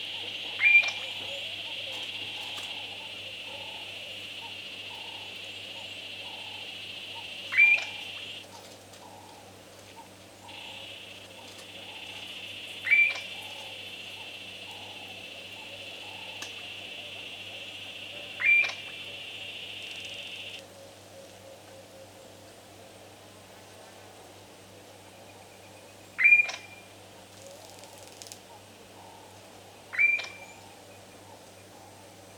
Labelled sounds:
Fork-tailed Drongo (Dicrurus adsimilis)
- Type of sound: call
- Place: Hoedspruit, South Africa
- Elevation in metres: 550
- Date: 2020-03-22 10:00